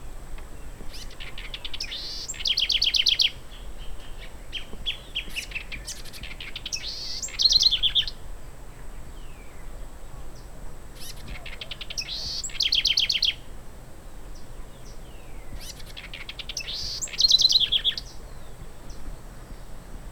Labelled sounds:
House Wren (Troglodytes aedon)
- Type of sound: song
- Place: Victoria, Entre Ríos, Argentina
- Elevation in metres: 10
- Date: 2023-11-04 12:16